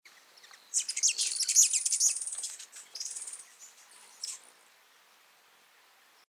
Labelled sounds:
Rufous Hummingbird (Selasphorus rufus)
- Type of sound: chase call
- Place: Portal, Arizona, United States
- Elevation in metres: 1400
- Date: 2012-08-21 16:42
- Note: a single chase call in a feeder context